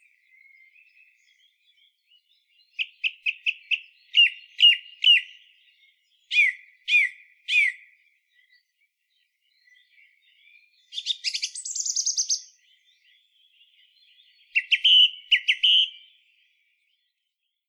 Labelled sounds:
Song Thrush (Turdus philomelos)
- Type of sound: song